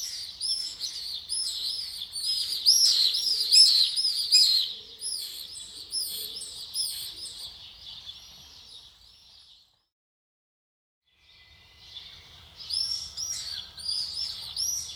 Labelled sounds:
Pallid Swift (Apus pallidus)